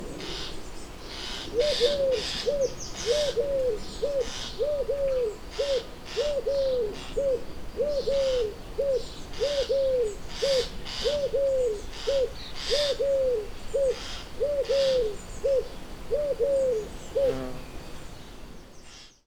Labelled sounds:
Eurasian Collared Dove (Streptopelia decaocto)
- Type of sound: song
- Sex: male
- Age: adult
- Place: Arrondissement de Sarlat-la-Canéda (near Marcillac-Saint-Quentin), Dordogne, Nouvelle-Aquitaine, France
- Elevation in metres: 220
- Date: 2023-05-20 11:30